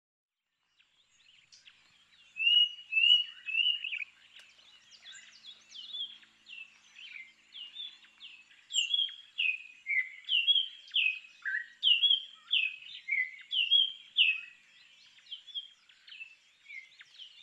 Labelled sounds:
Spotted Palm Thrush (Cichladusa guttata)
- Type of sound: song
- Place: Near Lembeni, Kilimanjaro, Tanzania
- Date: 2019-11-07 07:30